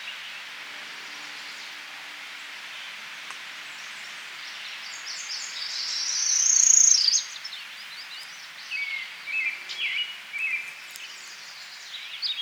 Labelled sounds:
Northern Parula (Setophaga americana)
- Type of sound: song